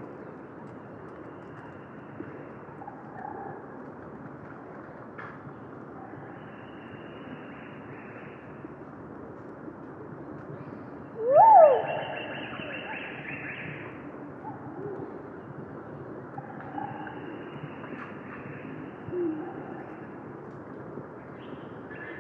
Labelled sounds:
African Wood Owl (Strix woodfordii)